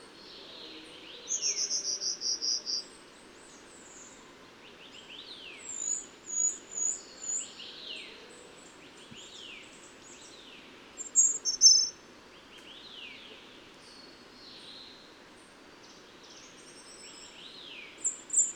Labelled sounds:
Snowy-browed Flycatcher (Ficedula hyperythra)
- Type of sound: song